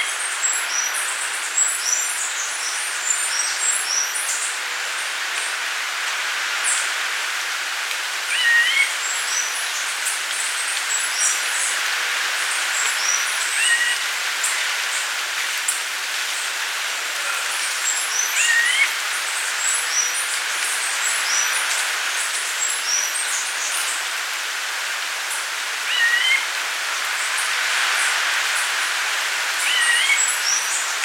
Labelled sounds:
Spectacled Thrush (Turdus nudigenis)
- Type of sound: call